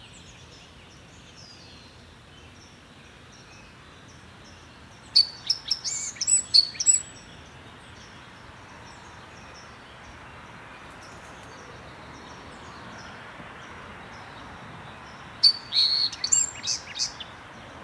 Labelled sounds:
Song Sparrow (Melospiza melodia)
- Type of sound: song